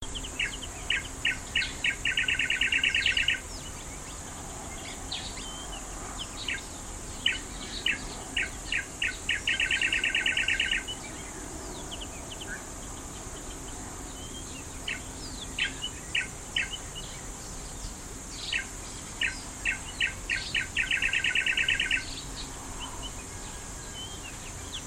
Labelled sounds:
Little Rush Warbler (Bradypterus baboecala)
- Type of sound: song
- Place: Camdeboo Local Municipality (near Graaff-Reinet), Western District, Eastern Cape, South Africa
- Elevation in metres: 700
- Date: 2021-01-20 08:00